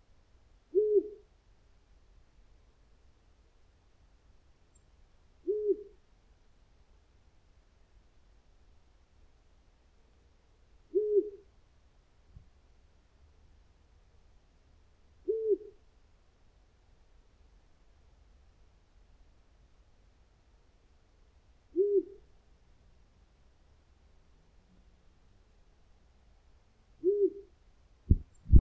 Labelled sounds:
Eurasian Eagle-Owl (Bubo bubo)
- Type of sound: song